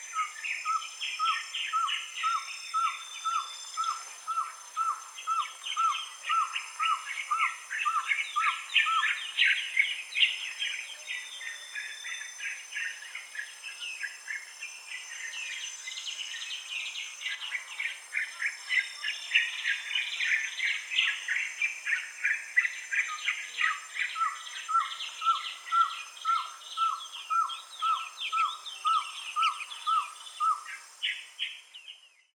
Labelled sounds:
Bar-tailed Trogon (Apaloderma vittatum)
- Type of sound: song